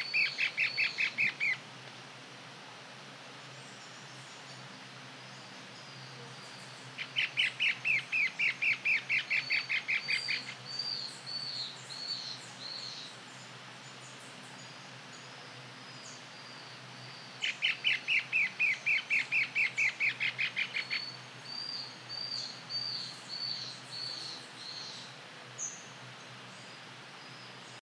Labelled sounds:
Silvery-flanked Antwren (Myrmotherula luctuosa)